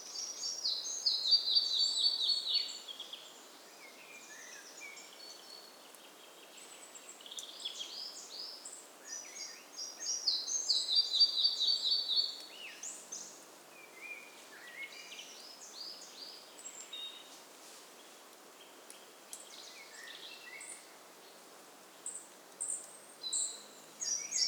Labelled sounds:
Red-breasted Flycatcher (Ficedula parva)
- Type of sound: song